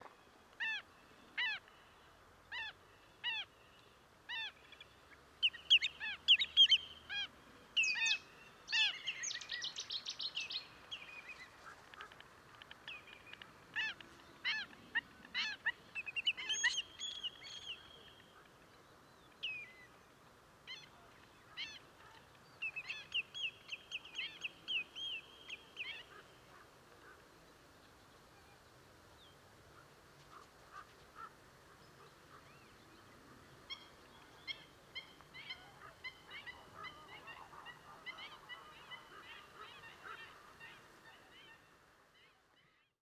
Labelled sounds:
Black-winged Stilt (Himantopus himantopus)
- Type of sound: alarm call, call
- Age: adult
- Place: Campo de San Juan (near Alcázar de San Juan), Ciudad Real, Castilla-La Mancha, Spain
- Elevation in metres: 650
- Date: 2022-04-15 12:30
- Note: Mixed flock of Himantopus, Tringa and others, feeding in a flooded area. Habitat: lagoon